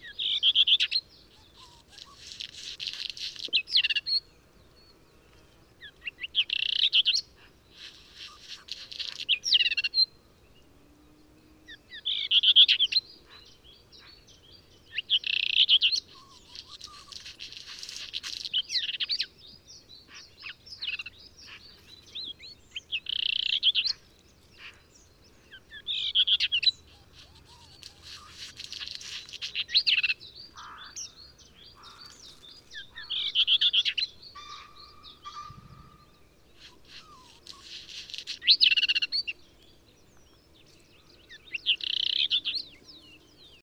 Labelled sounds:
Black Redstart (Phoenicurus ochruros)